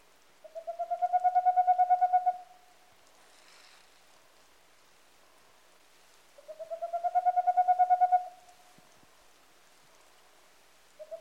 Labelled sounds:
Boreal Owl (Aegolius funereus)
- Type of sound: call